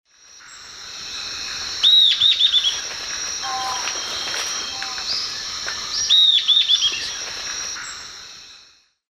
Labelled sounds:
Euler's Flycatcher (Lathrotriccus euleri)
- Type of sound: call, song
- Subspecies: bolivianus
- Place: Napo: Río Hollín 17 road km NE Archidona, Ecuador
- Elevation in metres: 750